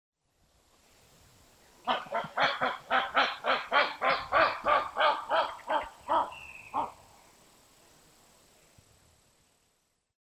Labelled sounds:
Rufescent Tiger Heron (Tigrisoma lineatum)
- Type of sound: Alarm call
- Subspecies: marmoratum
- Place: Rio Carapari (arriba del dique Itiyuro), Tartagal, Salta, Argentina
- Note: When the bird,an adult, rushed off